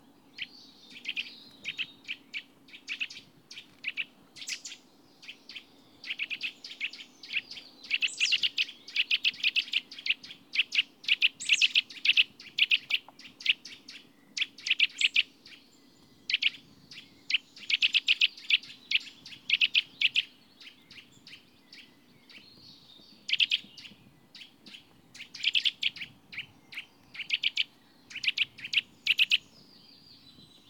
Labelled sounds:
Eurasian Nuthatch (Sitta europaea)
- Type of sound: call
- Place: Frostbrunnsdalen, Borlänge, Sweden
- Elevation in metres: 120
- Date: 2014-06-01 05:28
- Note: Calls from a group of birds moving around in a tree